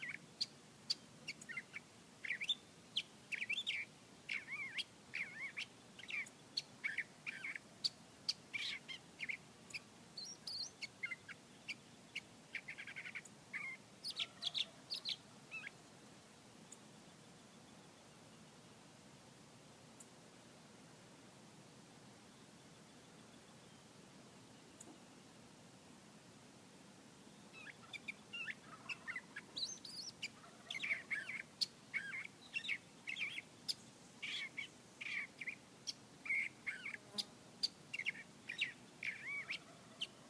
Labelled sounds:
California Thrasher (Toxostoma redivivum)
- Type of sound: song